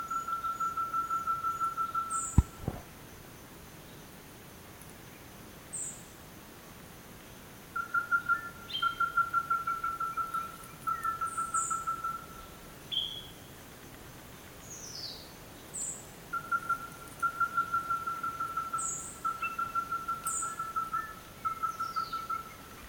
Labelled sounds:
Yellow-throated Tinkerbird (Pogoniulus subsulphureus)
- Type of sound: song
- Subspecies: flavimentum
- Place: Semuliki National Park, Bundibugyo, Western Region, Uganda
- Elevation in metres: 700
- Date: 2023-07-06 10:00